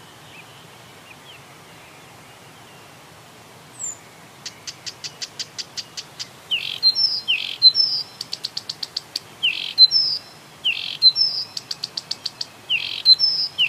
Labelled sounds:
Blyth's Reed Warbler (Acrocephalus dumetorum)
- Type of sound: song